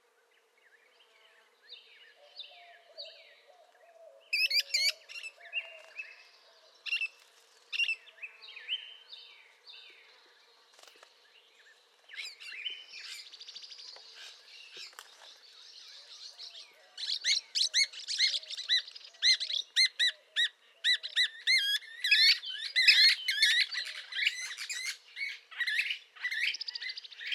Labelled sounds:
Nutting's Flycatcher (Myiarchus nuttingi)
- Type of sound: call